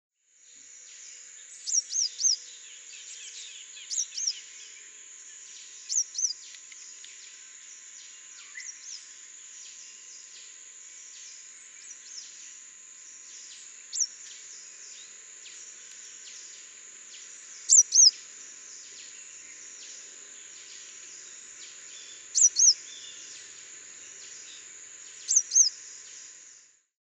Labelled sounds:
Purple-rumped Sunbird (Leptocoma zeylonica)
- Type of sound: call
- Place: Kitulgala village area, Sri Lanka
- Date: 2016-03-21 8:00